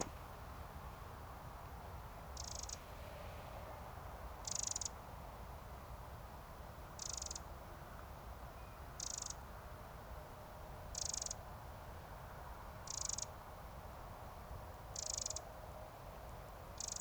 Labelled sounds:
Eurasian Wren (Troglodytes troglodytes)
- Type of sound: alarm call
- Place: Bratislava, Bratislava IV, Bratislava Region, Slovakia
- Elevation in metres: 140
- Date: 2023-02-15 17:00
- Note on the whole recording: one bird in the vegetation, overcast, +1 degree Celsius, no wind, high-passed